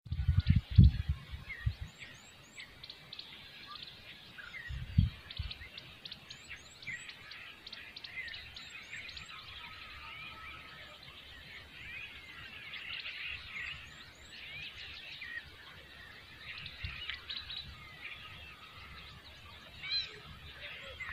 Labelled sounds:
African Firefinch (Lagonosticta rubricata)
- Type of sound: call, flight call
- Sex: male
- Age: adult
- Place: Mandegee farm, oloitoktok, Kenya
- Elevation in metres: 1500
- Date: 2021-06-20 09:11